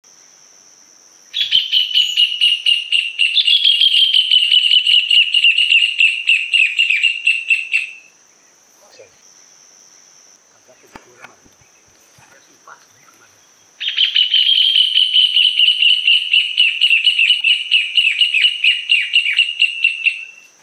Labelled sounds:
Pale-legged Hornero (Furnarius leucopus)
- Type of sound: song
- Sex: female, male
- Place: Fundação Bradesco, Formoso do Araguaia, Tocantins, Brazil
- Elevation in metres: 200
- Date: 2018-10-26 17:18